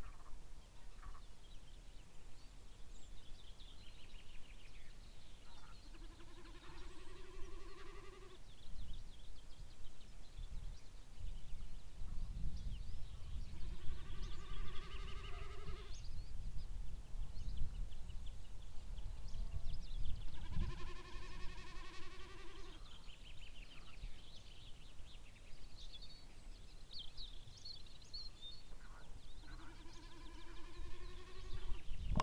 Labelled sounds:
Common Snipe (Gallinago gallinago)